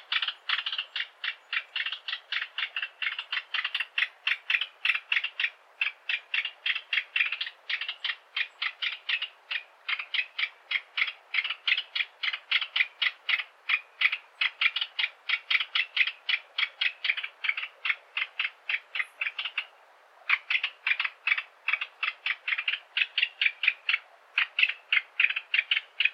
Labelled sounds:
Plain-tailed Wren (Pheugopedius euophrys)
- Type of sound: call